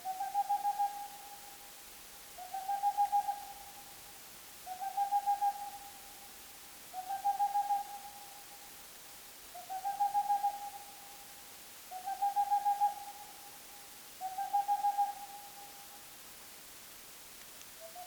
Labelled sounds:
Boreal Owl (Aegolius funereus)